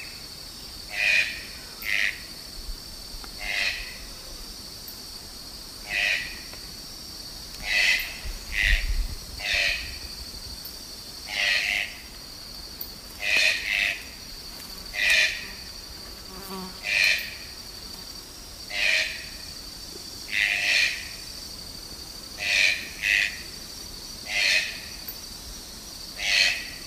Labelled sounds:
Green-billed Toucan (Ramphastos dicolorus)